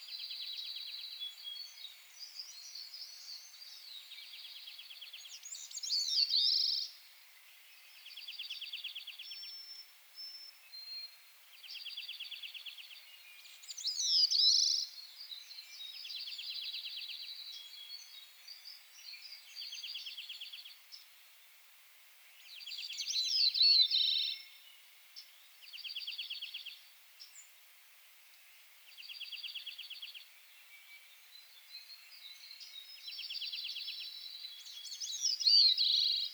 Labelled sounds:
Bicknell's Thrush (Catharus bicknelli)
- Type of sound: song